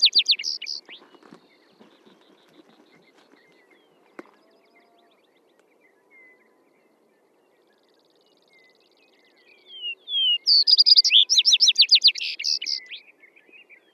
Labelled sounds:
Vesper Sparrow (Pooecetes gramineus)
- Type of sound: song